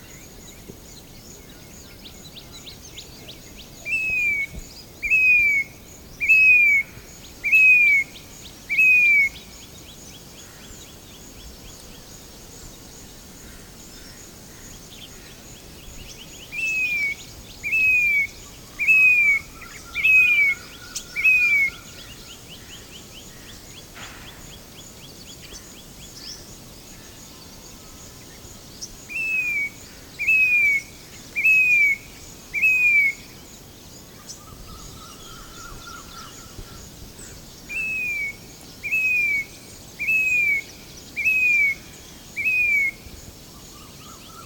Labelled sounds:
Grey-bellied Cuckoo (Cacomantis passerinus)